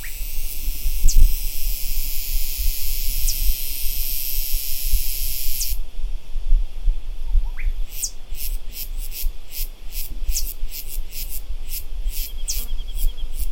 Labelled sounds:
Green Honeycreeper (Chlorophanes spiza)
- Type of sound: song